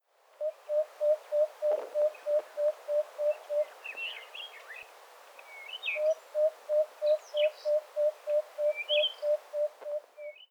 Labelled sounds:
Acacia Pied Barbet (Tricholaema leucomelas)
- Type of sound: call
- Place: Klerksdorp (near Wilkoppies, Klerksdorp), Southern DC, North West, South Africa
- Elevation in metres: 1300
- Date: 2019-09-05 15:00